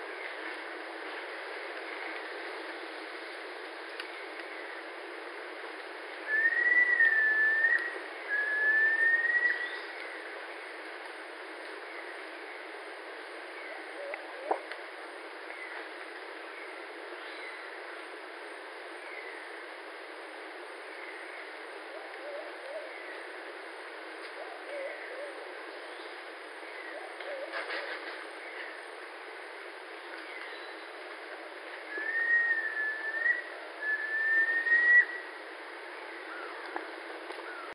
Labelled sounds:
Eastern Striolated Puffbird (Nystalus striolatus)
- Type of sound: song